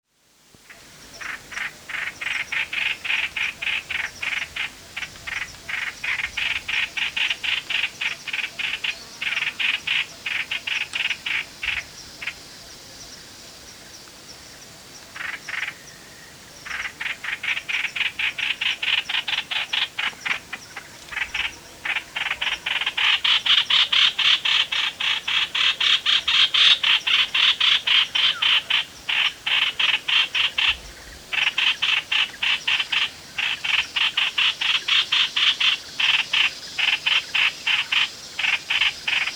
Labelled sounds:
Streak-eared Bulbul (Pycnonotus conradi)
- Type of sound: song
- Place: Cat Tien National Park, Cochinchina, Vietnam
- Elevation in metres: 370
- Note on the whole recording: Mobbing an owl